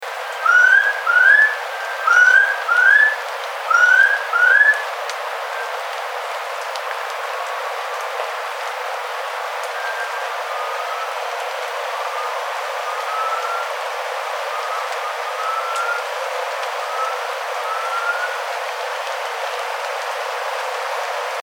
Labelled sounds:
White-necklaced Partridge (Arborophila gingica)
- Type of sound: call
- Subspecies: gingica
- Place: Emei Feng summit, China
- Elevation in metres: 1500
- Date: 2019-05-20 09:30
- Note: Identity not 100% but bird responded to playback of this species